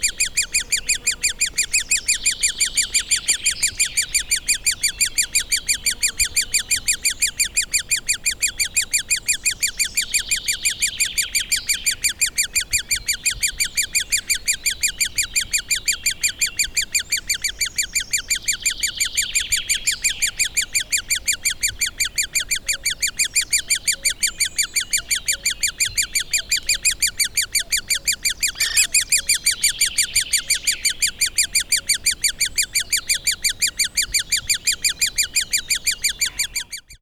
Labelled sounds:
Great Spotted Woodpecker (Dendrocopos major)
- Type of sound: begging call